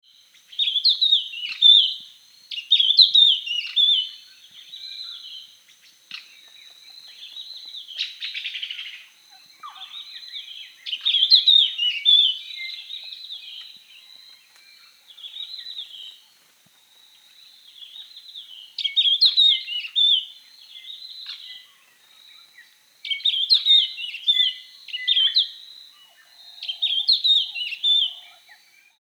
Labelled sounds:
Red-capped Crombec (Sylvietta ruficapilla)
- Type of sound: song
- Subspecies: chubbi
- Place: Kasanka National Park, Zambia
- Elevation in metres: 1200
- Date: 2020-03-08